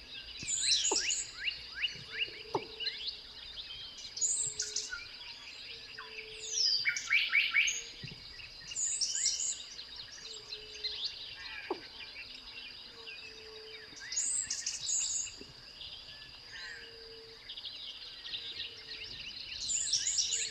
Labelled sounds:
Lesser Roadrunner (Geococcyx velox)
- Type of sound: call